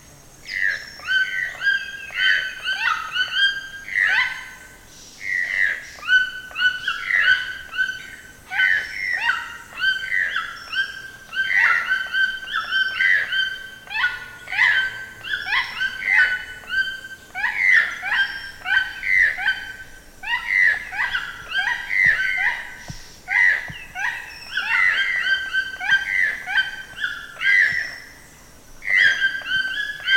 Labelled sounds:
White-throated Toucan (Ramphastos tucanus)
- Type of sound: song